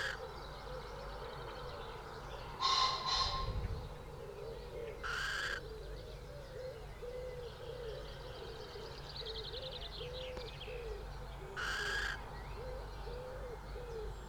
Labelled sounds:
Little Owl (Athene noctua)
- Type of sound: call